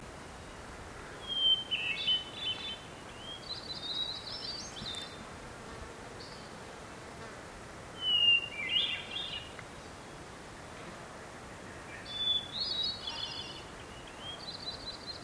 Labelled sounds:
Hermit Thrush (Catharus guttatus)
- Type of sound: song
- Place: Golden Trout Camp, Golden Trout Wildnerness, Inyo County, California, United States
- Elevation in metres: 3100
- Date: 2016-07-16 13:10